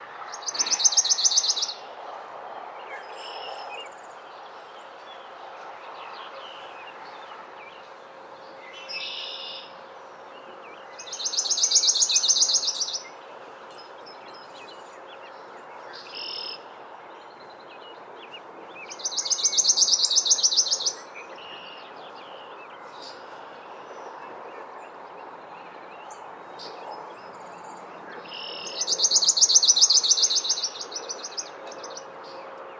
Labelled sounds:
Palm Warbler (Setophaga palmarum)
- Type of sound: song
- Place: Wet woods, Tommy Thompson park, Toronto, Ontario, Canada
- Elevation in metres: 70
- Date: 2015-05-03 10:00
- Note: Migrant. Bird singing sitting on the ground among bushes 5m from the mic. -8db noise reduction + 1000hz high pass for traffic noise